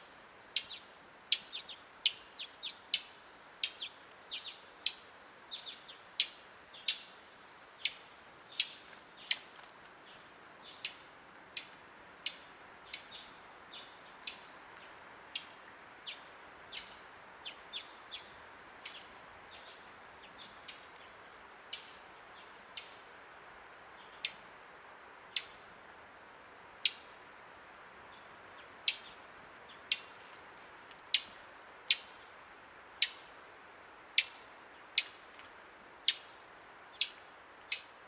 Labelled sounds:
Red Fox Sparrow (Passerella iliaca)
- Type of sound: call